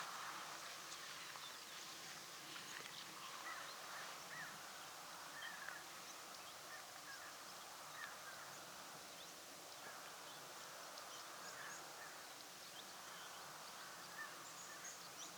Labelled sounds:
Pin-tailed Sandgrouse (Pterocles alchata)
- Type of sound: flight call
- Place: Arrondissement d'Arles (near Saint-Martin-de-Crau), Bouches-du-Rhone, Provence-Alpes-Côte d'Azur, France
- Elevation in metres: 20
- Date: 2022-11-13 09:00